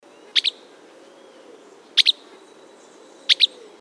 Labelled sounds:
Streaked Flycatcher (Myiodynastes maculatus)
- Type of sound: call
- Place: Londrina State University (near Londrina), Londrina, Parana, Brazil
- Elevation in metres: 600
- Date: 2014-09-13 07:02